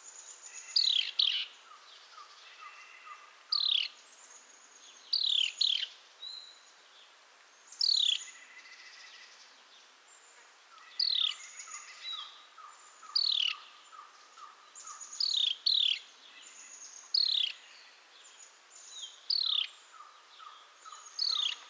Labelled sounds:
House Wren (Troglodytes aedon)
- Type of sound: call